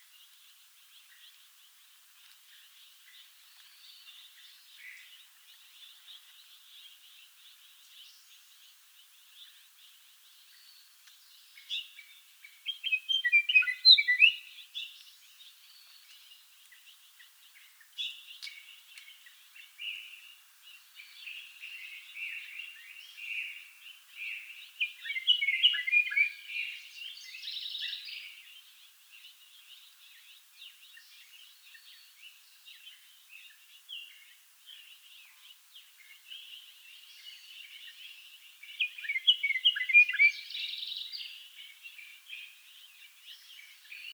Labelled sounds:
Scott's Oriole (Icterus parisorum)
- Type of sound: song